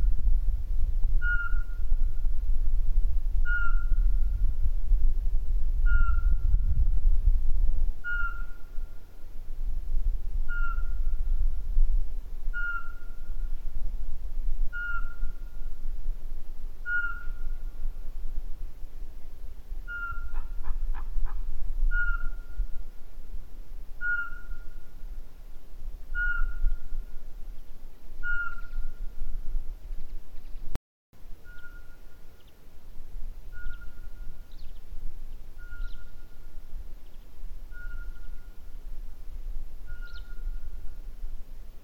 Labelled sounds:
Eurasian Pygmy Owl (Glaucidium passerinum)